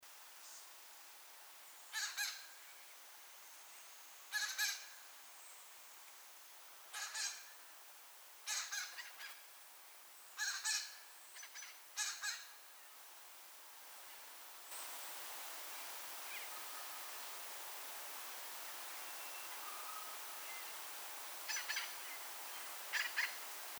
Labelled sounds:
Sulawesi Hornbill (Rhabdotorrhinus exarhatus)
- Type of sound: call
- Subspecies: sanfordi
- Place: Bantimurung - Bulusaraung National Park, Maros, South Sulawesi, Indonesia
- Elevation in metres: 240
- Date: 2014-09-29 06:53